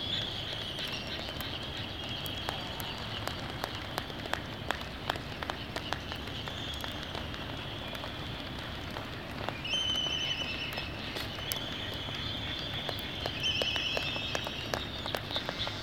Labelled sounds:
Laysan Albatross (Phoebastria immutabilis)